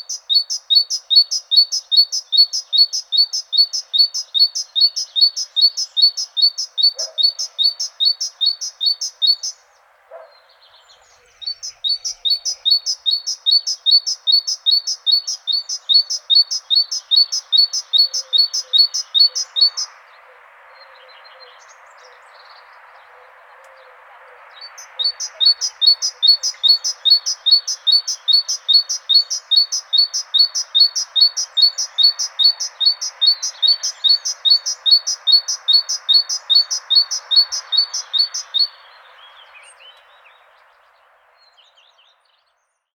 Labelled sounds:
Great Tit (Parus major)
- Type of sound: song